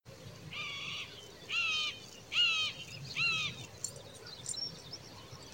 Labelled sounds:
Common Buzzard (Buteo buteo)
- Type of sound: call
- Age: adult
- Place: Donji Andrijevci, Općina Donji Andrijevci, Brodsko-posavska županija, Croatia
- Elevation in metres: 90
- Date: 2021-06-22 06:30
- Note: two birds standing on a pole and one calling